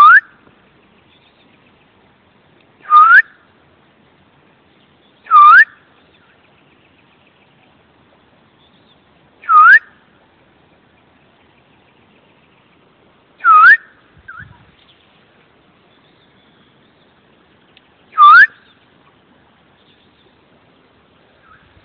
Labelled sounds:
Short-tailed Nighthawk (Lurocalis semitorquatus)